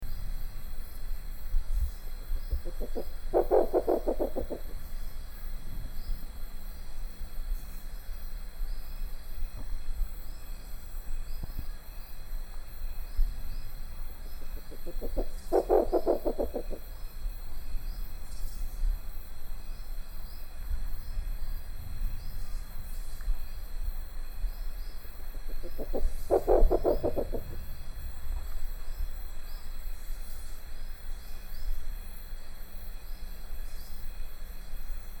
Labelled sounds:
Rusty-barred Owl (Strix hylophila)
- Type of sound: song
- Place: Intervales State Park, São Paulo, Brazil
- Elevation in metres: 850
- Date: 2015-12-10 20:30